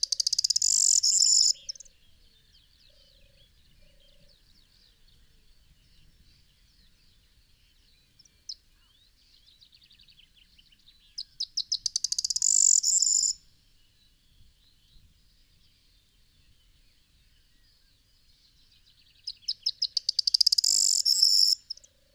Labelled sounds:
Corn Bunting (Emberiza calandra)
- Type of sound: song